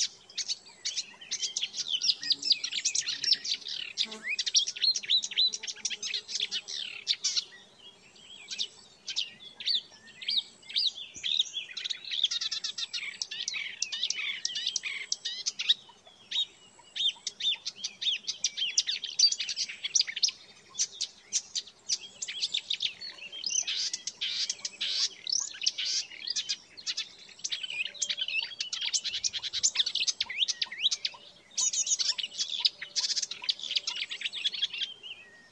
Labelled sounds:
Marsh Warbler (Acrocephalus palustris)